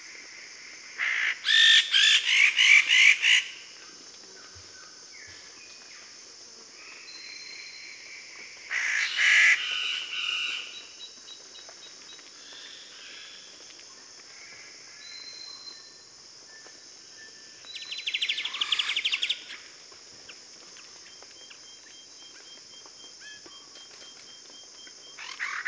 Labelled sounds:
Standardwing (Semioptera wallacii)
- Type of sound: song